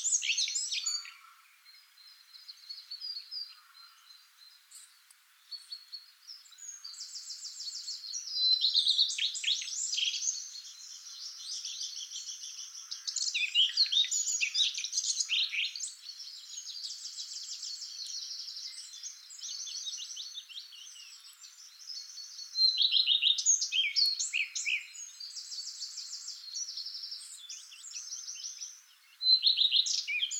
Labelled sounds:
Common Redstart (Phoenicurus phoenicurus)
- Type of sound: song